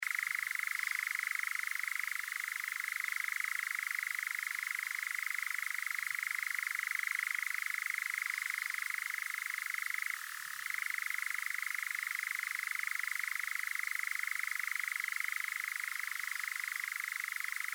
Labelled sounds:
European Nightjar (Caprimulgus europaeus)
- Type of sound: song
- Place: Troia, Grândola, Setúbal, Portugal
- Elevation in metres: 10
- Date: 2012-07-07 22:00
- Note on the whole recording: I don't remember at what time it was recorded but I'm sure it was during the night